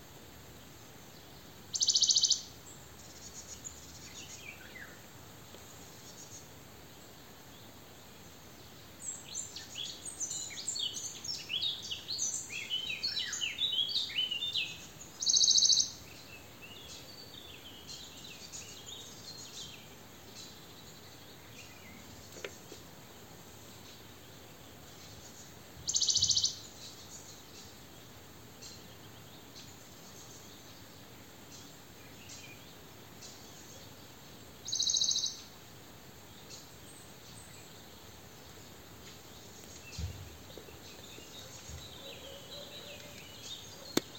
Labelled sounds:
Western Bonelli's Warbler (Phylloscopus bonelli)
- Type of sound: song
- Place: Cuenca Alta del Manzanares (near Soto del Real), Madrid, Comunidad de Madrid, Spain
- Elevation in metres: 1000
- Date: 2020-05-13 9:22